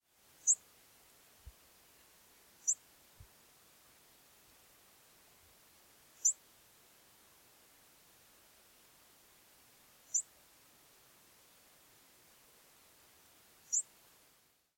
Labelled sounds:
White-crowned Sparrow (Zonotrichia leucophrys)
- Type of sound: call
- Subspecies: gambelii
- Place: United States Joshua Tree Road Scenic Byway, Washington County, Utah, United States
- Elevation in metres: 1300
- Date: 2012-11-25 07:20